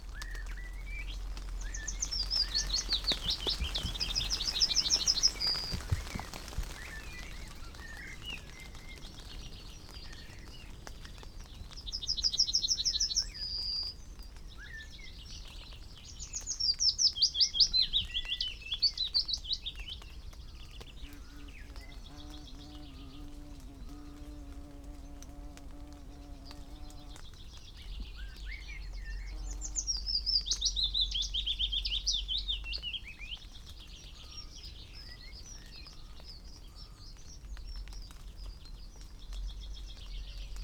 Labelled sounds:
Willow Warbler (Phylloscopus trochilus)
- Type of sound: song
- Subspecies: trochilus
- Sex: male
- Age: adult
- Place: Ryedale District (near Weaverthorpe), North Yorkshire, England, United Kingdom
- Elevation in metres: 90
- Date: 2020-06-17 07:06
- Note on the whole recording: Willow warbler song ... dpa 4060s to Zoom H5 ... not filtered ... background noise ... taken from extended recording ... lav mics clipped to twigs ... moisture falling from trees